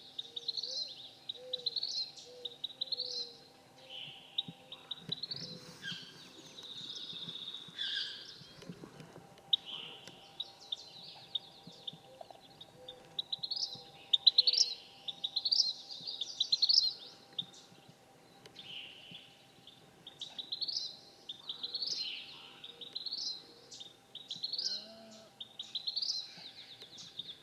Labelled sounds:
Vermilion Flycatcher (Pyrocephalus obscurus)
- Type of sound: dawn song